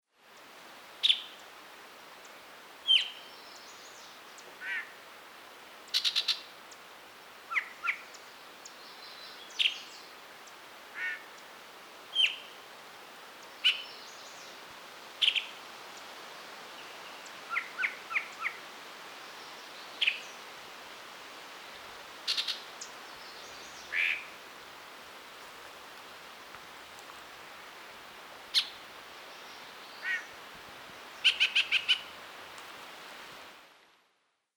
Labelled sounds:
Yellow-breasted Chat (Icteria virens)
- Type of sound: song
- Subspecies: auricollis
- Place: Empire Gulch, Pima County, Arizona, United States
- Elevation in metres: 1300
- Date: 2010-05-22 11:10